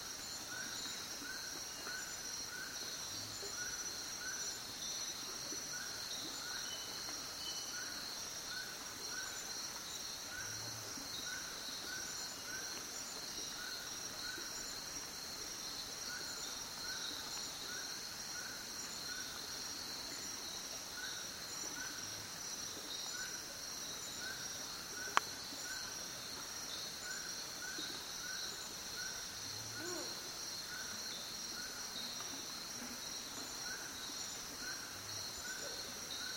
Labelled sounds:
Short-tailed Nighthawk (Lurocalis semitorquatus)
- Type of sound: call